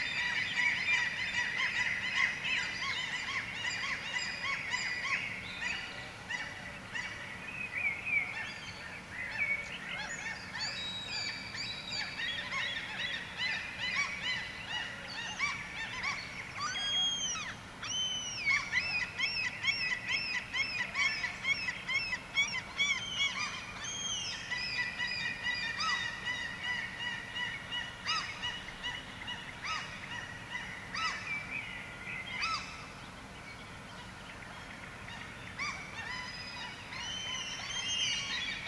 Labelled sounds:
Common Gull (Larus canus)